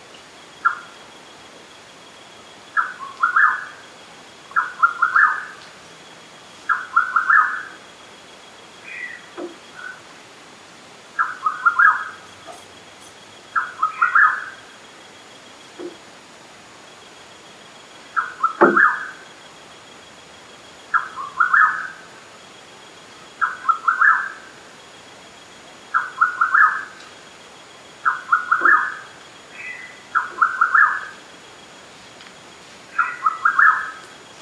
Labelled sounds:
Rufous Nightjar (Antrostomus rufus)
- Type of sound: song
- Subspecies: rufus
- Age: adult
- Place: Nerópolis, Goiás-Fundação Paulo de Tarso, Brazil
- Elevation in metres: 850
- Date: 2020-06-15 6:07